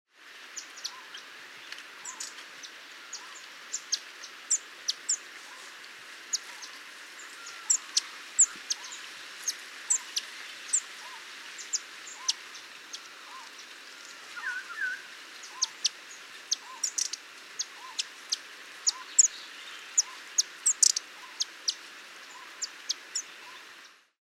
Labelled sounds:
Black-throated Bushtit (Aegithalos concinnus)
- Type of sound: call
- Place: Eagle Nest, Lama camp area, Arrunachal Pradesh, India
- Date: 2018-03-30 15:00